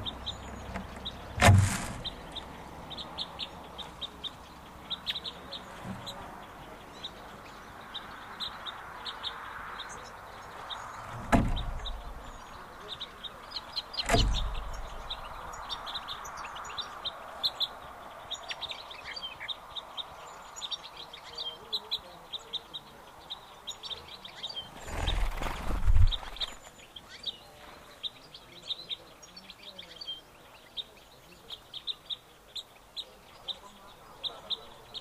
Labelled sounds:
Red Crossbill (Loxia curvirostra)